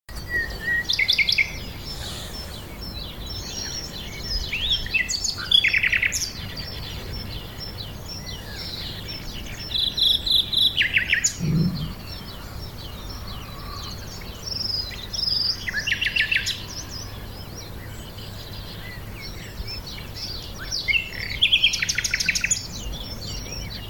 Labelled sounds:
Common Nightingale (Luscinia megarhynchos)
- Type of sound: song
- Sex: male
- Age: adult
- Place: Uckermark (near Schwedt/Oder), gryfiński, Brandenburg, Germany
- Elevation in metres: 0
- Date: 2022-04-22 08:30
- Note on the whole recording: Filters used: Amplification